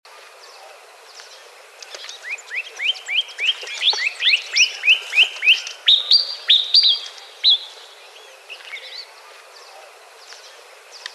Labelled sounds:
Red-faced Cisticola (Cisticola erythrops)
- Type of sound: song
- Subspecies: sylvia
- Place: Gwassi Hills, Kenya
- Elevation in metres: 1950
- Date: 2014-11-04 07:00
- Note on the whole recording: Three or four birds in cultivation at forest edge